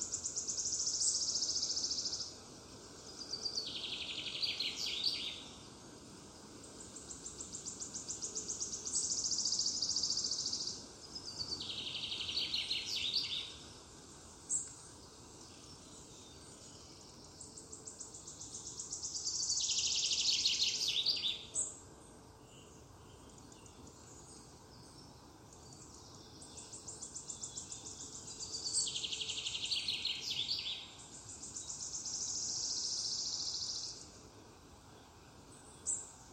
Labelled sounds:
Wood Warbler (Phylloscopus sibilatrix)
- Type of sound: song